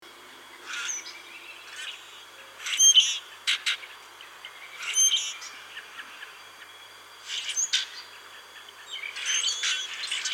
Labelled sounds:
Common Grackle (Quiscalus quiscula)
- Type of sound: call, song
- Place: Sioux Center, Sioux, Iowa, United States
- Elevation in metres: 440
- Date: 2013-04-20 06:23
- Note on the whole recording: Early morning songs and calls from several unseen birds within small planted spruce trees in residential yard before dawn. Recorded with homemade parabolic reflector and Olympus LS-10S. Filtered background noise below 1kHz